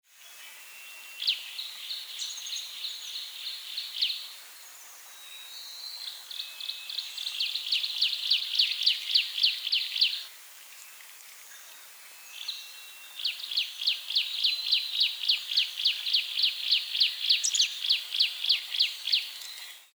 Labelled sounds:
Buff-throated Apalis (Apalis rufogularis)
- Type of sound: call, song
- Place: Budongo Forest, Uganda
- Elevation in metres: 1100
- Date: 2015-03-14 10:24